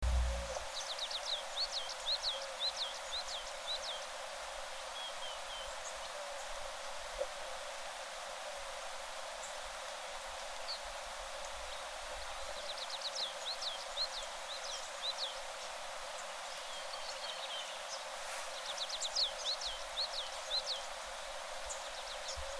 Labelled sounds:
Stripe-tailed Yellow Finch (Sicalis citrina)
- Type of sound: song
- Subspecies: citrina
- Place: Buri, São Paulo State, Brazil
- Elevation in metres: 600
- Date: 2015-06-28 07:00
- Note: FCF01443 - Fonoteca Casa da Floresta